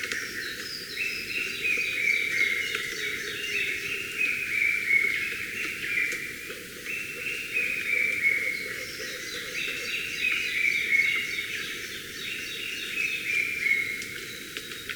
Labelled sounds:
Barred Long-tailed Cuckoo (Cercococcyx montanus)
- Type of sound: song